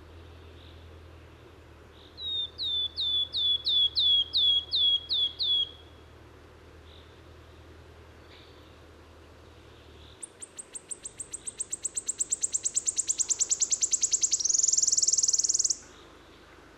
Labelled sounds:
Wood Warbler (Phylloscopus sibilatrix)